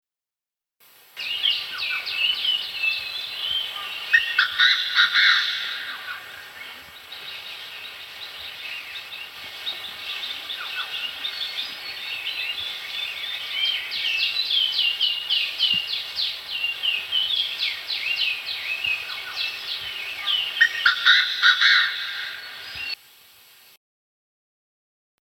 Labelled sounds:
Chinese Francolin (Francolinus pintadeanus)
- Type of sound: song
- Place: Tuyen Lam, Vietnam